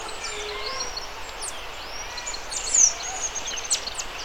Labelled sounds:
Golden Tanager (Tangara arthus)
- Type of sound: call
- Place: Yacambu NP, Lara 1300 -, Venezuela
- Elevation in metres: 1750
- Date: 1997-03-08 12:00